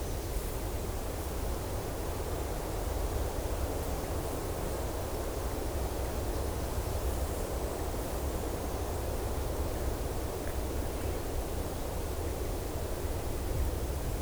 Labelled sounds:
Eurasian Golden Oriole (Oriolus oriolus)
- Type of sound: song